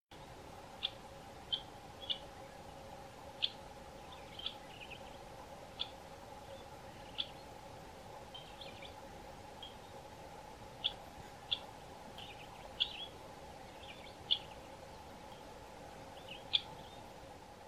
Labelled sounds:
African Goshawk (Accipiter tachiro)
- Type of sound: flight call
- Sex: male
- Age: adult
- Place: Ndlambe Local Municipality (near Bathurst), Western District, Eastern Cape, South Africa
- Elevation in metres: 220
- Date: 2021-07-24 08:30
- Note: African Goshawk calling and display extremely high in the sky. It was so high that it was barely visible with the naked eye. It was displaying over a thick wooded valley very early of a freezing cold morning in mid winter